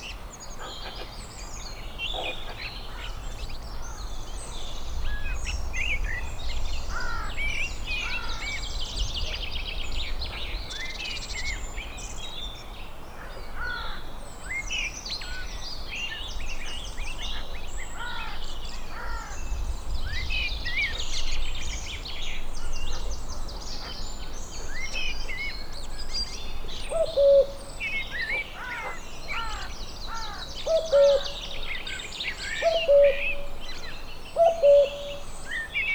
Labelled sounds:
Common Cuckoo (Cuculus canorus)